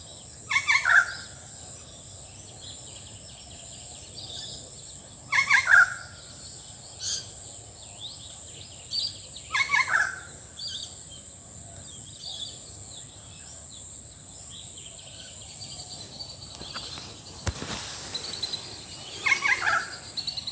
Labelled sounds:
Black Butcherbird (Melloria quoyi)
- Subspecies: spaldingi
- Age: adult
- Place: Leanyer, City of Darwin, Northern Territory, Australia
- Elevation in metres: 10
- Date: 2023-01-22 06:55
- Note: territorial song